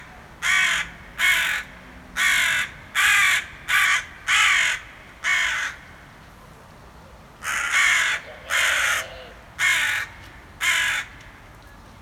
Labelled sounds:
Carrion Crow (Corvus corone)
- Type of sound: alarm call
- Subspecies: corone
- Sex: female, male
- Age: adult
- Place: Jardin des Plantes, Paris, Paris, Île-de-France, France
- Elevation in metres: 40
- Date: 2020-02-05 17:30
- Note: Interspecies crow "funeral": territorial pair Alice and Bob calling from the trees above the corpse of a Common Wood Pigeon (Columba palumbus). Follows recording XC524681. Background sounds: recorded in a public park Equipment: iPhone 7 internal mics Distance: ~3m Edits: -6dB HPF at 500Hz